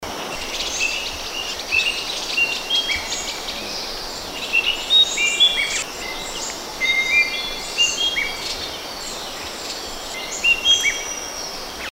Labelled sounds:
Ashy Bulbul (Hemixos flavala)
- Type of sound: song
- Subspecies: flavala
- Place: Jigme Dorji National Park, Tashitang, Bhutan
- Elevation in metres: 1700
- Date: 2012-11-05 10:30